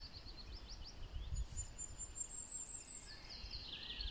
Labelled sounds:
Common Firecrest (Regulus ignicapilla)
- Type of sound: song
- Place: Stjärnorp, Linköping Municipality, Östergötland County, Sweden
- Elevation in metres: 70
- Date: 2022-06-04 20:27